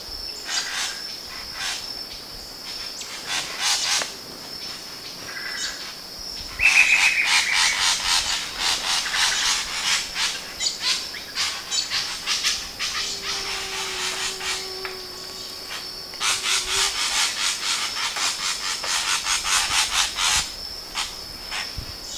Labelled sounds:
Red-throated Ant Tanager (Habia fuscicauda)
- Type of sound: call